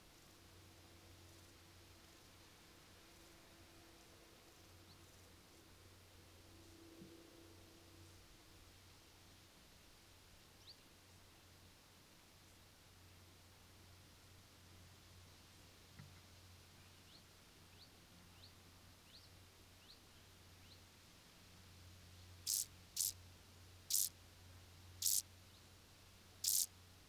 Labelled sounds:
Field Grasshopper (Chorthippus brunneus)